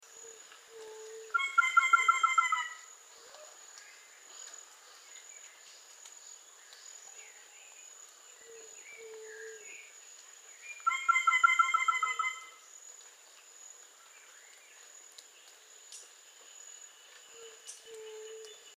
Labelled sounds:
Solitary Cacique (Cacicus solitarius)
- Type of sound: song
- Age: adult
- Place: Barba Azul Nature Reserve, Beni, Bolivia
- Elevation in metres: 150
- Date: 2021-11-16 07:49
- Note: not seen; vocalizing inside a Motacu palm forest island